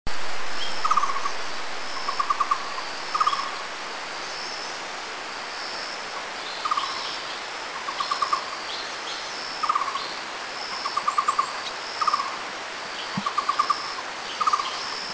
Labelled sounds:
Taiwan Barbet (Psilopogon nuchalis)
- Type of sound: song
- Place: Anmashan km12, Taiwan
- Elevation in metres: 550
- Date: 2009-04-10 08:30